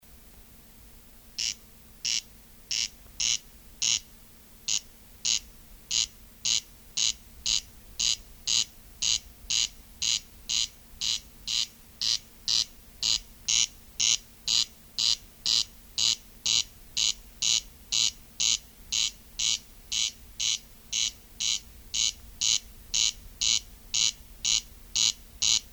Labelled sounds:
Corn Crake (Crex crex)
- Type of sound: song
- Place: Tørring Mark, Ry, Skanderborg Municipality, Central Denmark Region, Denmark
- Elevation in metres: 100
- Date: 1986-06-22 23:00
- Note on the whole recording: Recorded at very close range. The song has a very deep under-tone, feeling as moving in the earth surface. The deepest notes sound as there is some clipping in the recording, but it actually had that over-done sound standing so very close to the bird